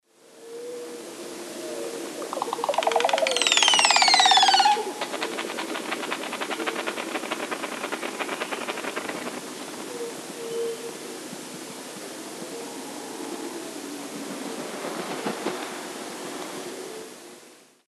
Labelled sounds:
Crested Oropendola (Psarocolius decumanus)
- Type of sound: song
- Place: Estancia Puerto Valle, Ituzaingo, Corrientes, Argentina
- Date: 1989-09-03